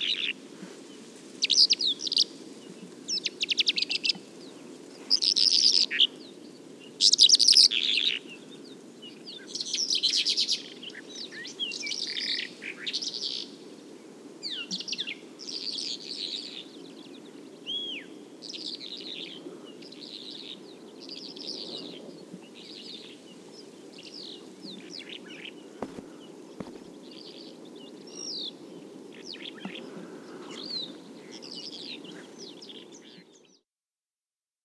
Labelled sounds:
Bimaculated Lark (Melanocorypha bimaculata)
- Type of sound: song